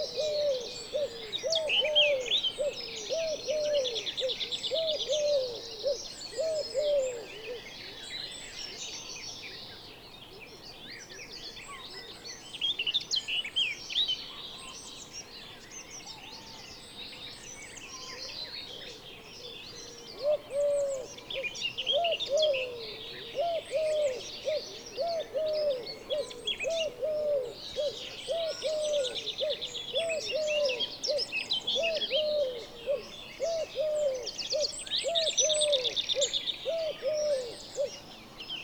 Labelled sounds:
Eurasian Collared Dove (Streptopelia decaocto)
- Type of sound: song